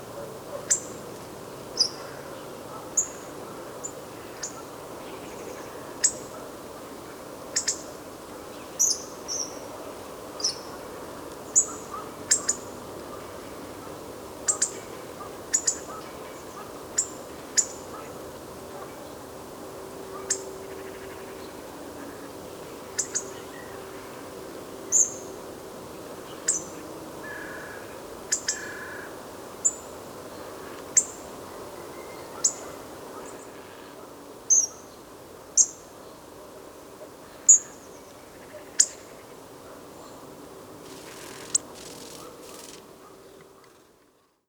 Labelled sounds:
Hawfinch (Coccothraustes coccothraustes)
- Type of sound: call